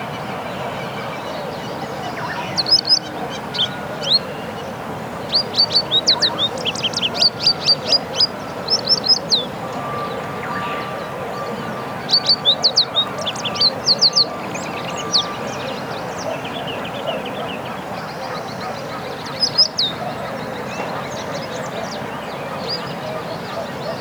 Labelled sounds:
African Pied Wagtail (Motacilla aguimp)
- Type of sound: song
- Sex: male
- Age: adult
- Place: Homa Bay Town (near Homa Bay), Asego, Homa Bay County, Kenya
- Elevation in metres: 1100
- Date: 2023-05-29 06:30